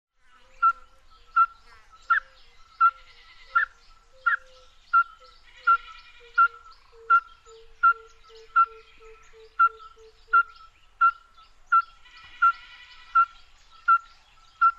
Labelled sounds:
Yellow-fronted Tinkerbird (Pogoniulus chrysoconus)
- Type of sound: song
- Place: Farmland west of Soroti, Uganda
- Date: 2022-06-15 07:00